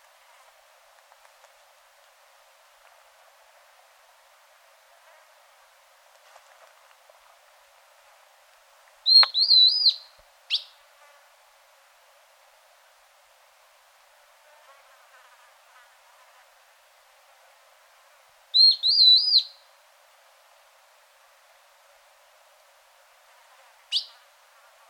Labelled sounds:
Stripe-backed Antbird (Myrmorchilus strigilatus)
- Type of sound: song